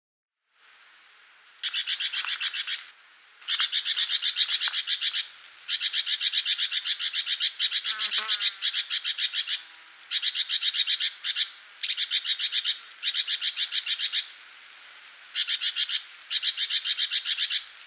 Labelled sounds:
Great Tit (Parus major)
- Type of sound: call
- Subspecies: bokharensis
- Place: Zhelturanga, Taukum Desert, Kazakhstan
- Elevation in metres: 370
- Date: 2013-07-22 18:00